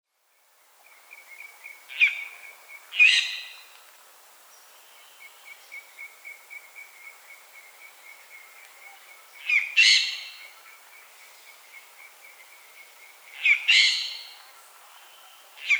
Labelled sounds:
Blue-throated Roller (Eurystomus gularis)
- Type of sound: call
- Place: Budongo Forest, Uganda
- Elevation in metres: 1100
- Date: 2015-03-13 09:24
- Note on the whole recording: One adult calling from an exposed branch, hawking for an insect and calling again from its original perch. Habitat: secondary evergreen forest